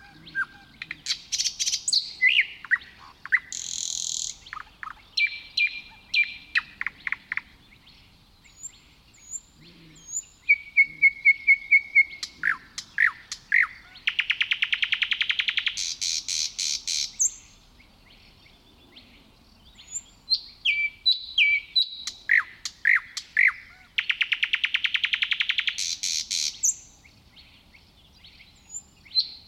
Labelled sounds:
Thrush Nightingale (Luscinia luscinia)
- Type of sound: song